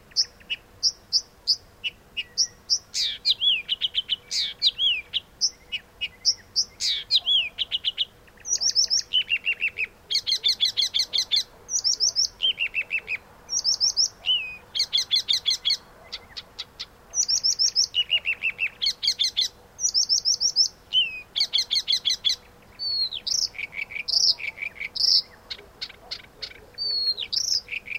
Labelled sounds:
Blyth's Reed Warbler (Acrocephalus dumetorum)
- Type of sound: song